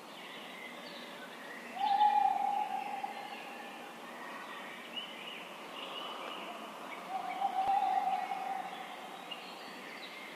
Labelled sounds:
Tawny Owl (Strix aluco)
- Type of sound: song